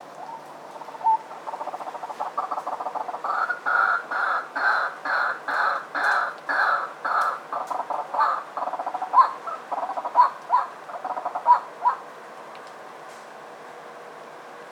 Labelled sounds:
White-breasted Waterhen (Amaurornis phoenicurus)
- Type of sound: call
- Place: Meedhoo, Raa Atoll, North Province, Maldives
- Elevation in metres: 10
- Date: 2022-03-12 10:00
- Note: individual feeding in tree top